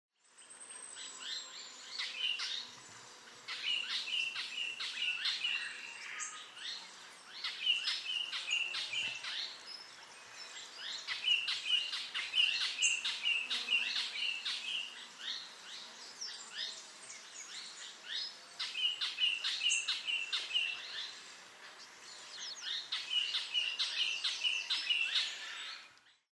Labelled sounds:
Yellow-backed Oriole (Icterus chrysater)
- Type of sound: song
- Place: Piedra del Amor, Huila, Colombia
- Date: 2021-11-15 09:00